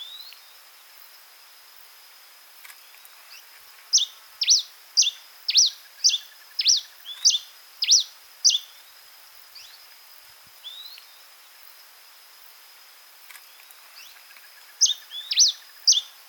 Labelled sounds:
Grey Pileated Finch (Coryphospingus pileatus)
- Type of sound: call